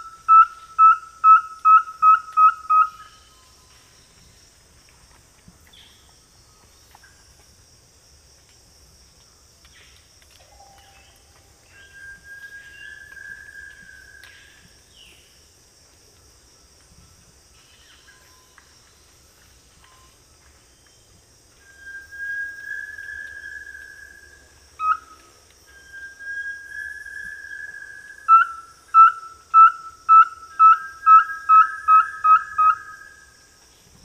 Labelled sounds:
Rusty-belted Tapaculo (Liosceles thoracicus)
- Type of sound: song